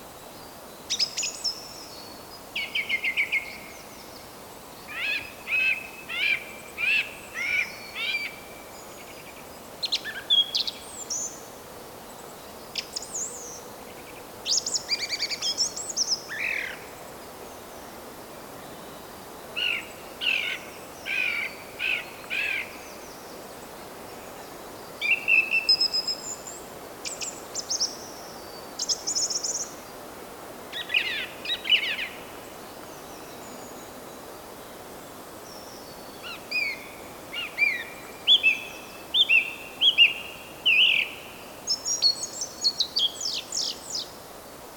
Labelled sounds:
Song Thrush (Turdus philomelos)
- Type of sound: song